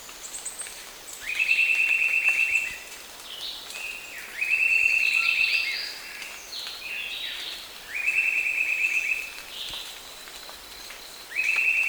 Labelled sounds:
Grey-hooded Attila (Attila rufus)
- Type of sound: song
- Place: Ilhabela, São Paulo, Brazil
- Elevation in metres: 190
- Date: 2013-12-19 07:00